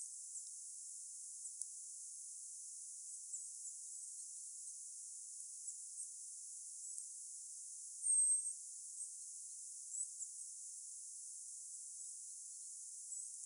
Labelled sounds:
Eurasian Treecreeper (Certhia familiaris)
- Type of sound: call
- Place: Siebentischwald, Augsburg, Bavarian Swabia, Bavaria(katta 1), Germany
- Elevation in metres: 500
- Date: 2016-02-10 09:00
- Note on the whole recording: "(conflict) call" -- in mixed forest -- sound was trapped